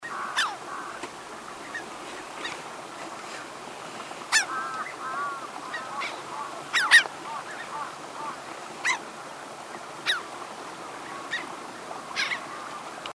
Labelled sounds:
Red-billed Chough (Pyrrhocorax pyrrhocorax)
- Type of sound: call
- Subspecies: himalayanus
- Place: Phobjika Valley, Wangdu Phodrang, Bhutan
- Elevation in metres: 2900
- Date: 2012-11-08 11:00
- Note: Several birds seen here